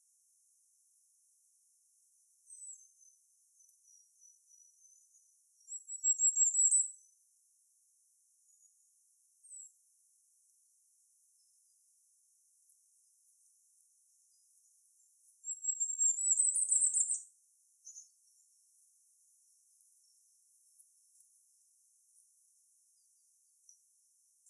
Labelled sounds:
Common Firecrest (Regulus ignicapilla)